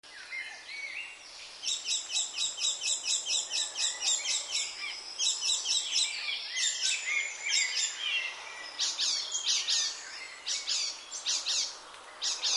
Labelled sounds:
Icterine Warbler (Hippolais icterina)
- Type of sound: song
- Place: Netherlands Flevoland, Netherlands
- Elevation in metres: -3
- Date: 2002-06-06 07:30